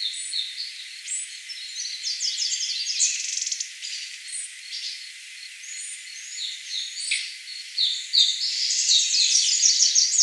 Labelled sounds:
Streak-headed Antbird (Drymophila striaticeps)
- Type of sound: song